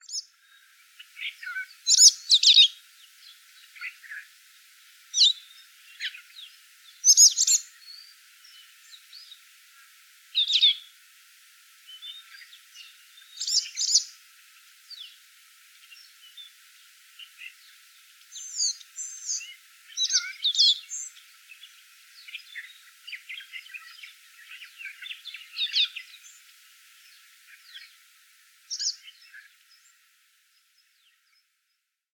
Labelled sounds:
Fiscal Flycatcher (Melaenornis silens)
- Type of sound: call
- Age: adult
- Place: City of Matlosana (near Hartbeesfontein), Southern DC, North West, South Africa
- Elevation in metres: 1500
- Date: 2021-04-23 09:30
- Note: Sitting on fence calling in thornveld